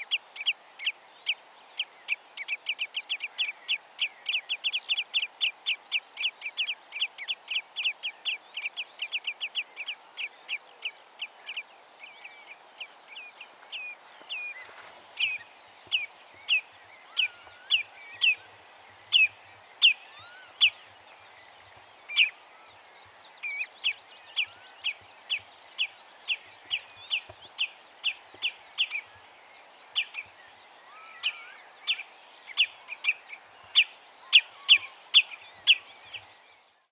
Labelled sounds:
Common Redshank (Tringa totanus)
- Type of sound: alarm call